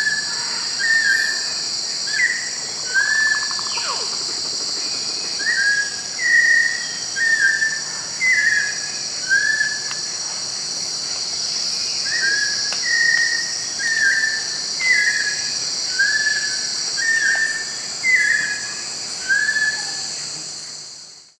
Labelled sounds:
White-necked Thrush (Turdus albicollis)
- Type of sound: song